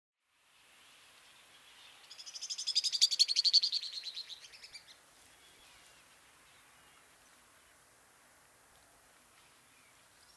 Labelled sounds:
White-throated Swift (Aeronautes saxatalis)
- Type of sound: flight call
- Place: Kwaamii Point, near Mt. Laguna, San Diego County, California, United States
- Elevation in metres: 1700
- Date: 2020-06-10 10:09
- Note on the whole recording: two flying around nesting cliff